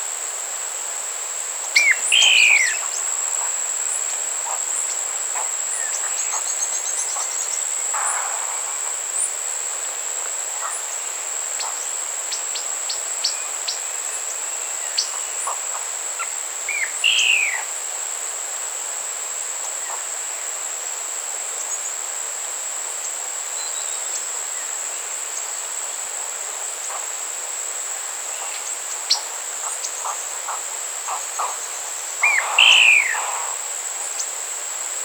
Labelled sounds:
Riparian Antbird (Cercomacroides fuscicauda)
- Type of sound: call, song
- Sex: male
- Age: adult
- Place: Guayaramerin (near Cachuela Esperanza), Vaca Diez, Beni Department, Bolivia
- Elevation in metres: 120
- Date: 2023-09-22 16:29
- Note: between the songs a remarkable rumbling calls